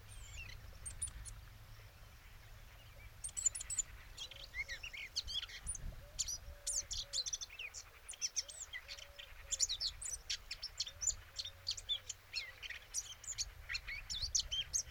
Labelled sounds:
Eurasian Blackcap (Sylvia atricapilla)
- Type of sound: song